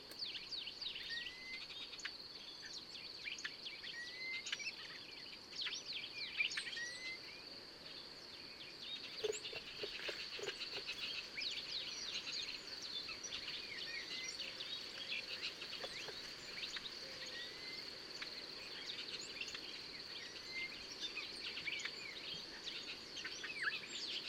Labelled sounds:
Hooded Oriole (Icterus cucullatus)
- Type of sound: dawn song